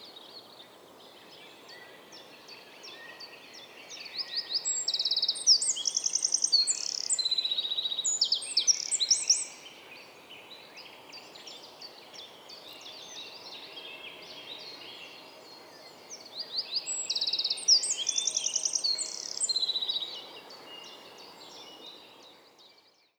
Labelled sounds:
Eurasian Wren (Troglodytes troglodytes)
- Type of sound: song